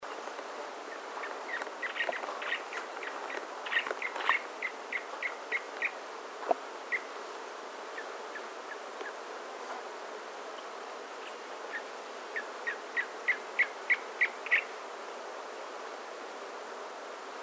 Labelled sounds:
Southern White-fringed Antwren (Formicivora grisea)
- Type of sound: call
- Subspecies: grisea
- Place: Sabakoe Rd, Suriname
- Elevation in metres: 15
- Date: 2011-03-15 09:55
- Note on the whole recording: Response to playback from two pairs in highbush savanna on white sand. Birds were <3m up